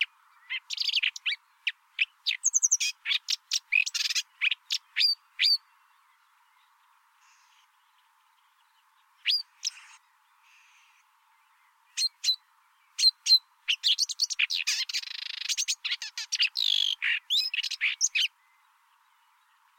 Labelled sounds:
Marsh Warbler (Acrocephalus palustris)
- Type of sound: song